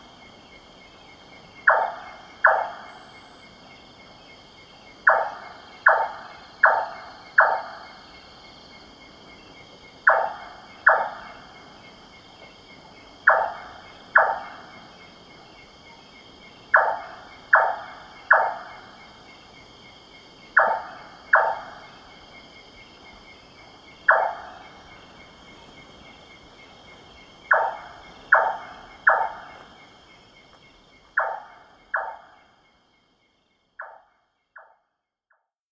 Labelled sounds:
Large-tailed Nightjar (Caprimulgus macrurus)
- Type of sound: song